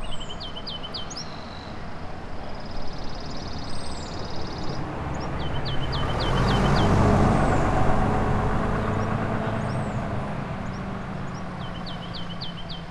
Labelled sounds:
Ruby-crowned Kinglet (Corthylio calendula)
- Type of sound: song